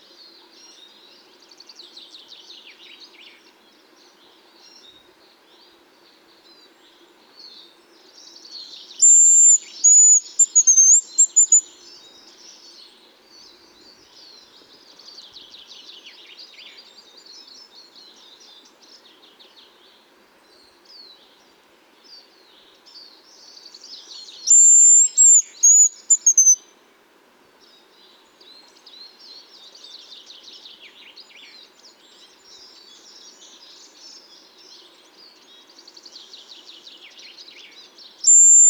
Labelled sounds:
Hazel Grouse (Tetrastes bonasia)
- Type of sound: song